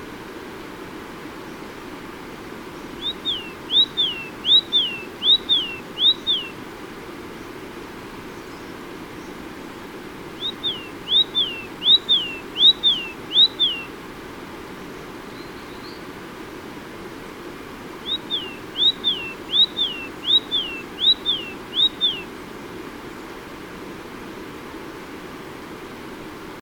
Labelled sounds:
Green-backed Tit (Parus monticolus)
- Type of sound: song